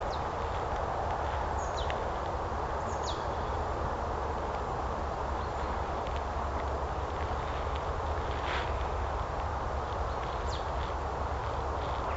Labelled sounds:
Marsh Tit (Poecile palustris)
- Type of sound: call
- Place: Cheboksary, Russian Federation
- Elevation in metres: 140
- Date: 2012-11-02